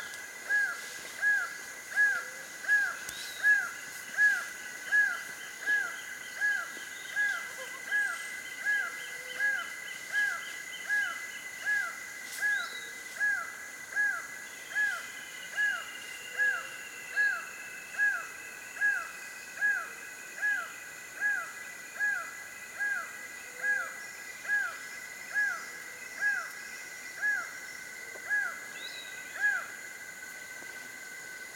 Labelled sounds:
Laughing Falcon (Herpetotheres cachinnans)
- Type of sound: song